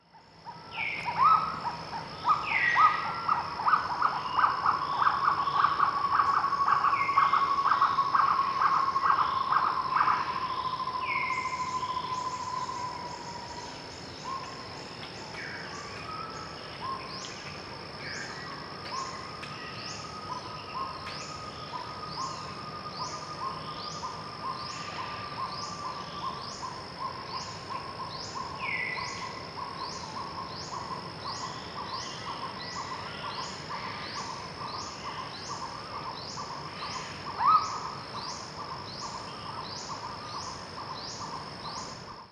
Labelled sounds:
Asian Barred Owlet (Glaucidium cuculoides)
- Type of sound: call
- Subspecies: deignani
- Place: Angkor Wat, Siem Reap, Cambodia
- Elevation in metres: 20
- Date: 2023-12-28 07:00
- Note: Min. 2 ind. calling/singing